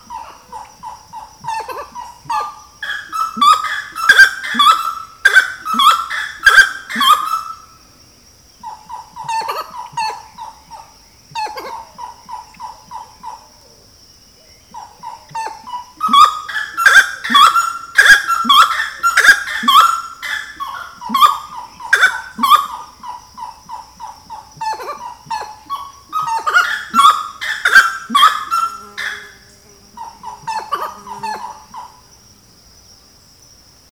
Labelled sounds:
Grey-cowled Wood Rail (Aramides cajaneus)
- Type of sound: song